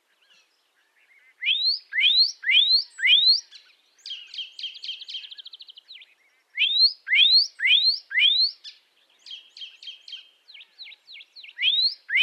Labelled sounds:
Pyrrhuloxia (Cardinalis sinuatus)
- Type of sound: song